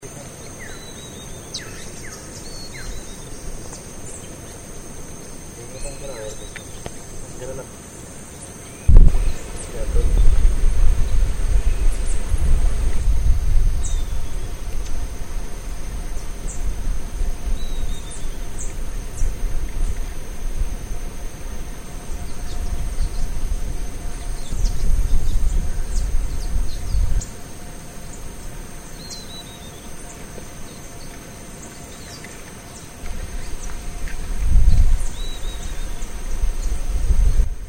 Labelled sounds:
Scarlet-thighed Dacnis (Dacnis venusta)
- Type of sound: call
- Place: Bahía Solano, Choco, Colombia
- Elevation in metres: 20
- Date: 2012-11-22 06:30